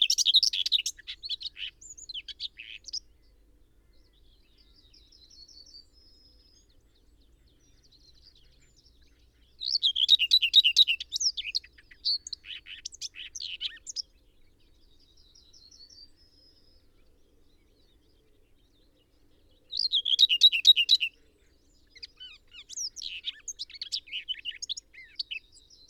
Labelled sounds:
Common Whitethroat (Curruca communis)